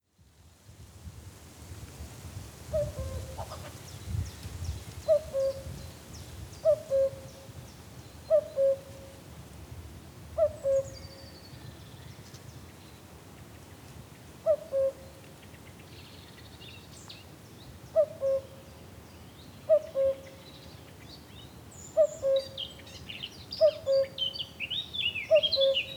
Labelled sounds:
Common Cuckoo (Cuculus canorus)
- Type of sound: call, song
- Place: Naturpark Stromberg-Heuchelberg, Baden-Württemberg, Germany
- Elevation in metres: 340
- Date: 2017-05-05 15:55
- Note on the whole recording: Deciduous forest. High-pass filter 75 Hz 48 dB. Same bird as XC402395, XC402394. Cutout of XC402397 (Eurasian Blackcap)